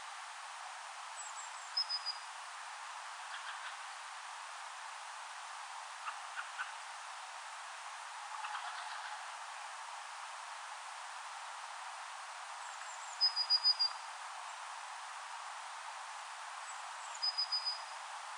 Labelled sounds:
Eurasian Blue Tit (Cyanistes caeruleus)
- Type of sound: call